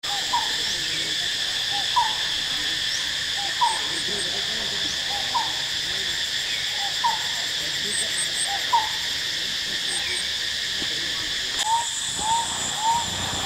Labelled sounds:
Lineated Barbet (Psilopogon lineatus)
- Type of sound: song
- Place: Angkor Wat, Siem Reap, Cambodia
- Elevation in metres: 40
- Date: 2013-05-05 10:30
- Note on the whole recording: Bird singing from woods next to the temple. Filtered for insect noise. A collection of several recordings of the same bird. Just when I thought it had finished it would start up again